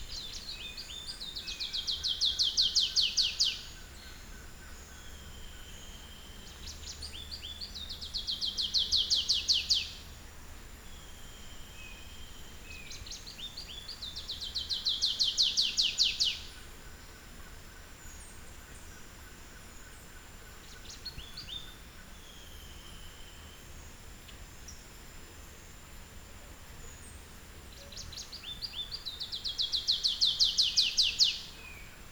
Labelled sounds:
Buff-rumped Warbler (Myiothlypis fulvicauda)
- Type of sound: song
- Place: Torti, San Francisco Nature Reserve, Panama
- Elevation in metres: 320
- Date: 2017-02-10 06:57
- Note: Warbler was on rocks along a creek about 15 m from me. Songs at 0:00, 0:06, 0:12, 0:20, 0:27